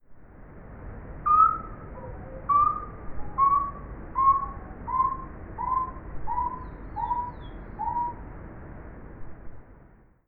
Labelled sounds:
Moustached Turca (Pteroptochos megapodius)
- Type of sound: song
- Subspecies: megapodius
- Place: PN La Campana, Chile
- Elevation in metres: 500
- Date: 2018-09-30 11:30